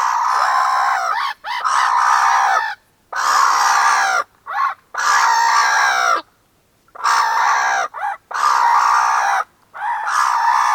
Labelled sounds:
Black-headed Gull (Chroicocephalus ridibundus)